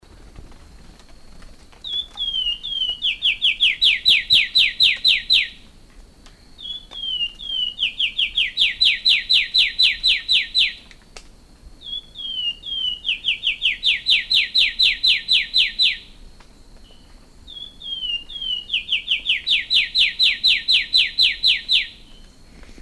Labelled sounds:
Riverbank Warbler (Myiothlypis rivularis)
- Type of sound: song
- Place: Ubatuba, SP. Folha Seca, Brazil
- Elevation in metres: 10
- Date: 1998-06-14 07:53
- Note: by stream in humid forest - one of pair recorded in XC84439